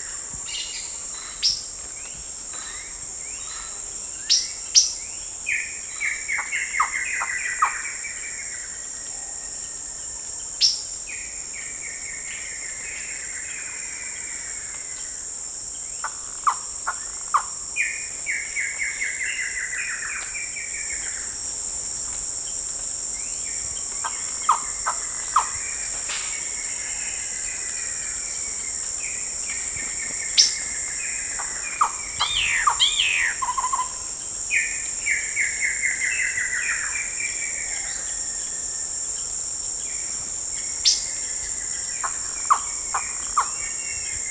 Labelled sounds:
Manu Antbird (Cercomacra manu)